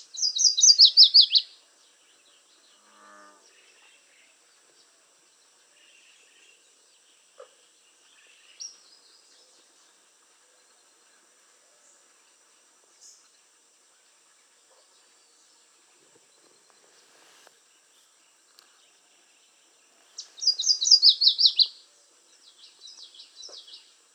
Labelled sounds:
American Yellow Warbler (Setophaga aestiva)
- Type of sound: song